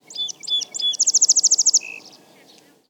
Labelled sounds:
Song Sparrow (Melospiza melodia)
- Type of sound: song
- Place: Toronto, Toronto, Ontario, Canada
- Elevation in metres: 80
- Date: 2021-05-09 11:00
- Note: Audio Technica AT875r